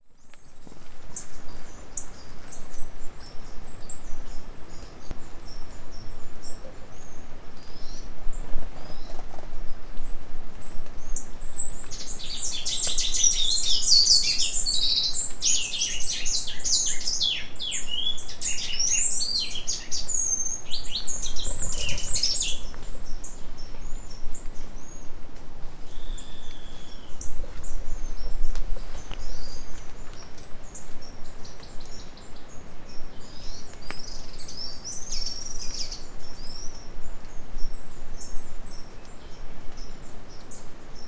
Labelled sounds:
Pale-naped Brushfinch (Atlapetes pallidinucha)
- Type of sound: song
- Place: Cundinamarca, Guasca, Reserva Forestal Río Blanco, Finca Carpatos, Palacio, Colombia
- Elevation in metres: 3000
- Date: 2013-01-04 09:30
- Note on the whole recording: Reference: 1056